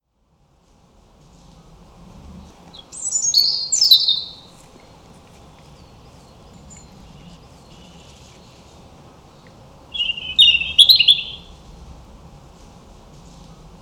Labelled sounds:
European Robin (Erithacus rubecula)
- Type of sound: song
- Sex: male
- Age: adult
- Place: Pisogne, Provincia di Brescia, Lombardia, Italy
- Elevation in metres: 1300
- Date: 2021-06-25 12:49